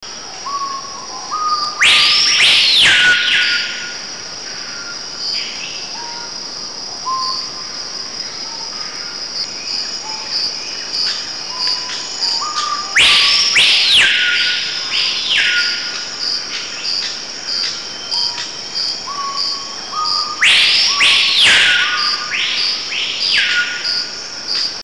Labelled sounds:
Screaming Piha (Lipaugus vociferans)
- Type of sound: song
- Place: Chullajchaqui logging camp - near Tahuamanu (Madre de Dios), Peru
- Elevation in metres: 375
- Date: 2008-07-17 06:00